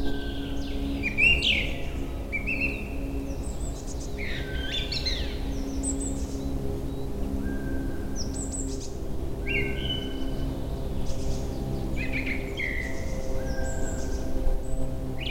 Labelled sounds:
Eurasian Jay (Garrulus glandarius)
- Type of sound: imitation